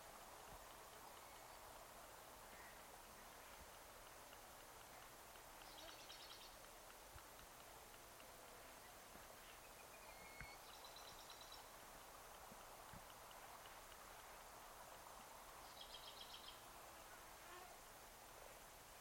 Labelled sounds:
Yellow Rail (Coturnicops noveboracensis)
- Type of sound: clicking
- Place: 3 km south of Fishing Lake, SK, Canada
- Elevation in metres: 550
- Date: 2014-08-06 12:30